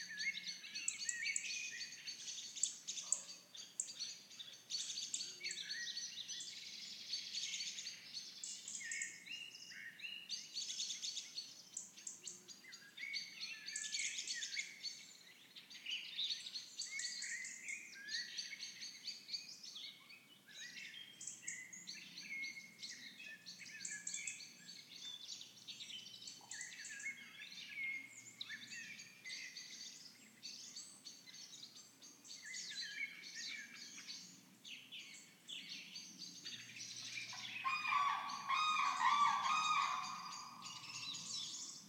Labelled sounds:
Common Crane (Grus grus)
- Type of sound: duet